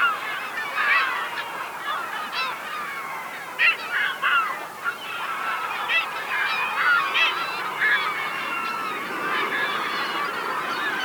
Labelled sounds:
Kelp Gull (Larus dominicanus)